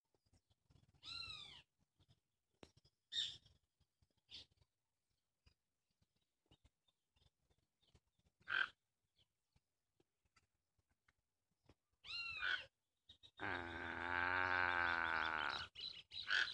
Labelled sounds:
Fasciated Tiger Heron (Tigrisoma fasciatum)
- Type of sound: alarm call
- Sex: female, male
- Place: Aparecida de Goiânia, ( Serra das Areias), Brazil
- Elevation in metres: 800
- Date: 2017-01-17 06:30
- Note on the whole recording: Aves sendo atacadas por um grupo e tucanos. Provavelmente próximos ao ninho - ( Ramphastos toco) e Bem-te-vis - Local com pequenas cachoeiras e corredeiras entre morros - Rio Dourados